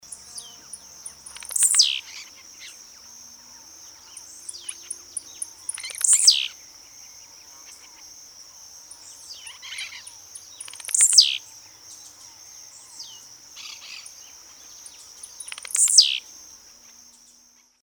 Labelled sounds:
Blue-black Grassquit (Volatinia jacarina)
- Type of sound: song
- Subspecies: jacarina
- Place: Guaraí, Tocantins, Brazil
- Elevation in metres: 260
- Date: 2002-02-05 07:40
- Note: Cerrado. Natural song of male, making a short vertical display flight with each song. Perched in the bare branches of a small tree